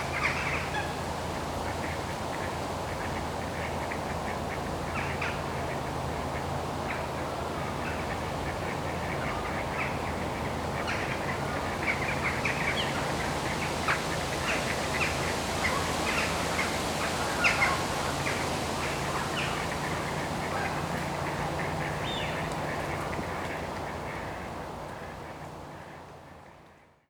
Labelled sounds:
Western Jackdaw (Coloeus monedula)